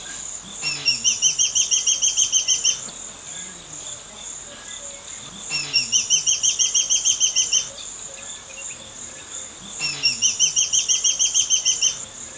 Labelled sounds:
Little Sparrowhawk (Accipiter minullus)
- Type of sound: call
- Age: juvenile
- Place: Choma, Southern, Zambia
- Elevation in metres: 1400
- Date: 2015-12-22 15:30